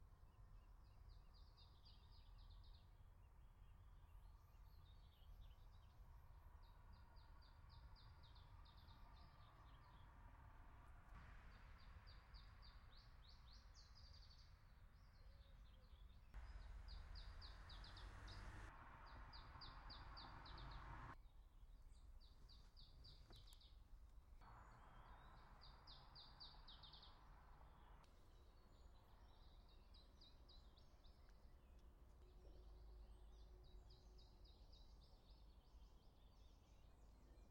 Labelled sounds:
Iberian Chiffchaff (Phylloscopus ibericus)
- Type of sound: song
- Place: Leer (Ostfriesland) (near Rhauderfehn), Niedersachsen, Germany
- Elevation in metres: 0
- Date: 2016-06-15 08:12